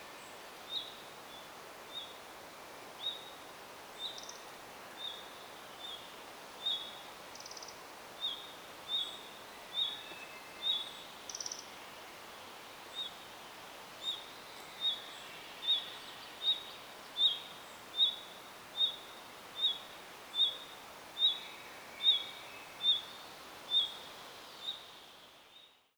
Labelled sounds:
Red-breasted Flycatcher (Ficedula parva)